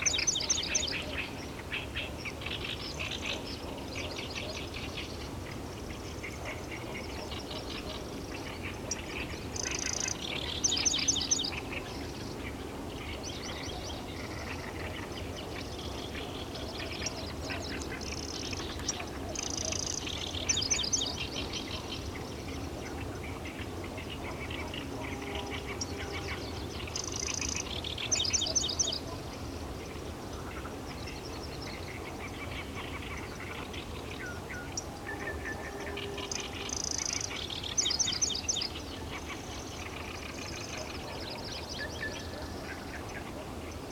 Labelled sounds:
Pallas's Grasshopper Warbler (Helopsaltes certhiola)
- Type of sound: song